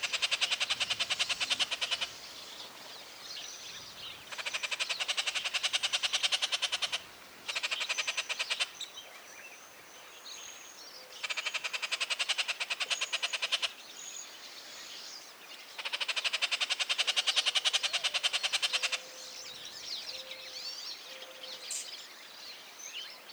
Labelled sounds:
Bullock's Oriole (Icterus bullockii)
- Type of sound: rattle